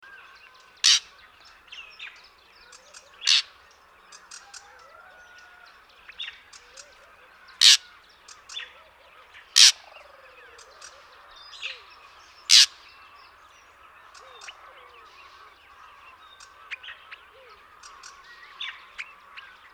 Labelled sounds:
Glossy-backed Drongo (Dicrurus divaricatus)
- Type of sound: call
- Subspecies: divaricatus
- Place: Simbo Resort, Lake Langano, Ethiopia
- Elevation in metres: 1600
- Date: 2014-12-28 08:00